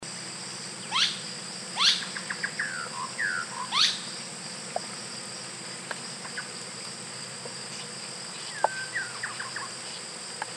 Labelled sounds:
Para Foliage-gleaner (Automolus paraensis)
- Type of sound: alarm call, song
- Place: Parauapebas, Para, Brazil
- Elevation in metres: 440
- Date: 2017-04-03 08:30